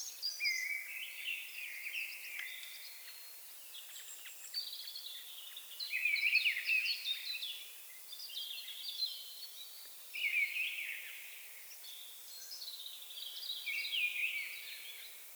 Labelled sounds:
Mistle Thrush (Turdus viscivorus)
- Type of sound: song